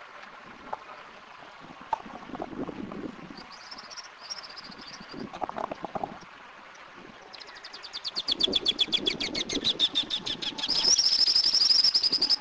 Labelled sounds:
Tropical Kingbird (Tyrannus melancholicus)
- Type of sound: song